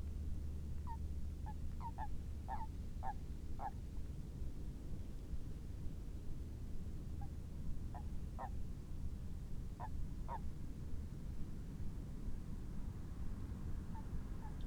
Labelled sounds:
Common Toad (Bufo bufo)
- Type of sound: advertisement call